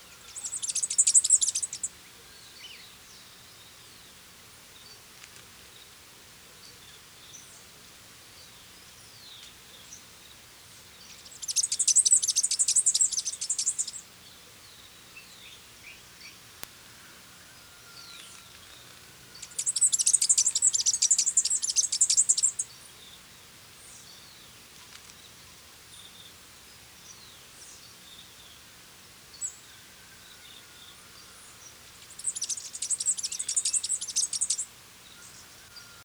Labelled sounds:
Cinereous Conebill (Conirostrum cinereum)
- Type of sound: song